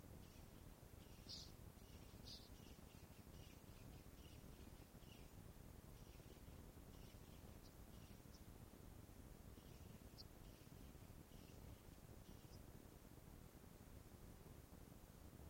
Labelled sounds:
Crested Francolin (Ortygornis sephaena)
- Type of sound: song
- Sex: male
- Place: Meru National Park, Meru, Kenya
- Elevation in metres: 550
- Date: 2013-10-25 18:00